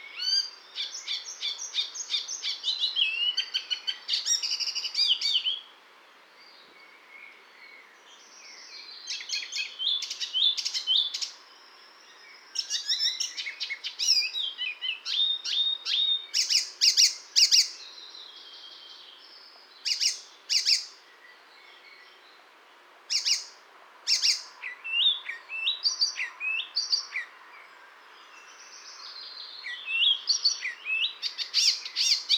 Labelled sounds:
Icterine Warbler (Hippolais icterina)
- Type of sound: song